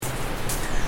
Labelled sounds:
Slaty-headed Tody-Flycatcher (Poecilotriccus sylvia)
- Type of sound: song
- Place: Liborina, Antioquia, Colombia
- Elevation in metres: 440
- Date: 2017-06-19 16:00
- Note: One male heard in forest interior of dry forest, singin from understory. Recording distance was 10 meters. Cut was amplified ( 6 db)